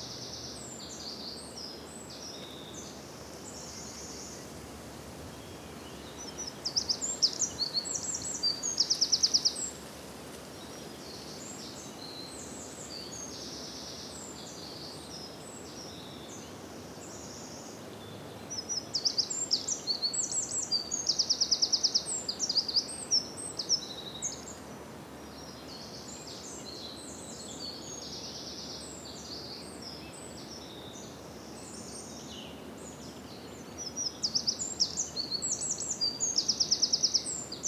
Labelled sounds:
Eurasian Wren (Troglodytes troglodytes)
- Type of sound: song